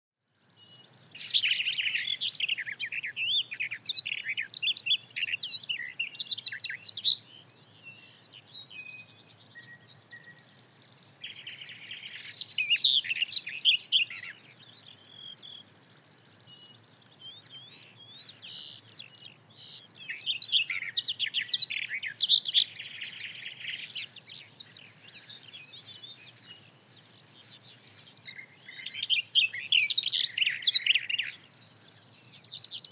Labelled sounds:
Barred Warbler (Curruca nisoria)
- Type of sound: song
- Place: Ottenby, Öland, Sweden
- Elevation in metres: 50
- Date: 2012-05-20 06:55
- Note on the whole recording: Recording consists of two fragments. Same bird on XC108484 and XC108485